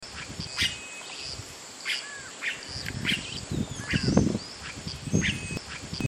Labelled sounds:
Red-rumped Cacique (Cacicus haemorrhous)
- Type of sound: call
- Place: Minas Gerais, Brazil
- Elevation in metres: 400
- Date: 2012-11-11 10:30